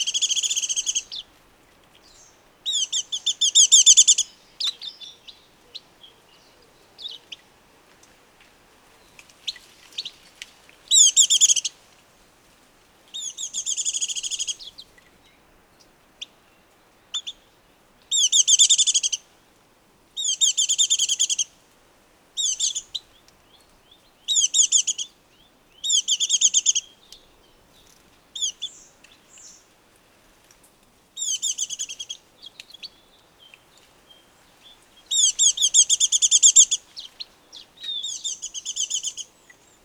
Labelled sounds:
Small Lifou White-eye (Zosterops minutus)
- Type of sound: call